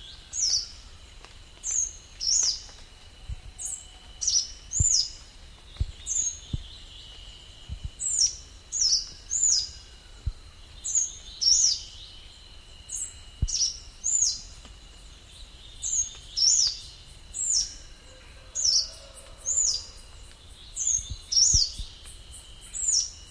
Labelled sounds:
White-naped Brushfinch (Atlapetes albinucha)
- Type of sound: song